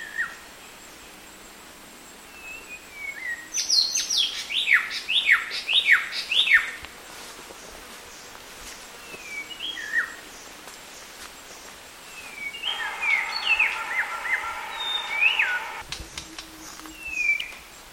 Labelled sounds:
White-vented Shama (Copsychus niger)